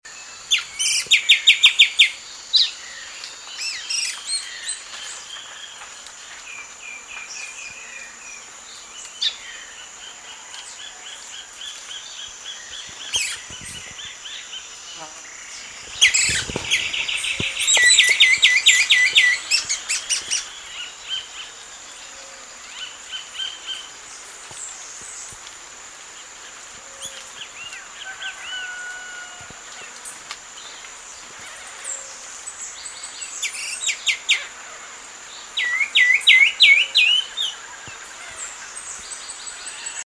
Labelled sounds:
White-winged Becard (Pachyramphus polychopterus)
- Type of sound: song
- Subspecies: tristis
- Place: Caño Colorado, Monagas, Venezuela
- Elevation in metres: 20
- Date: 2009-03-17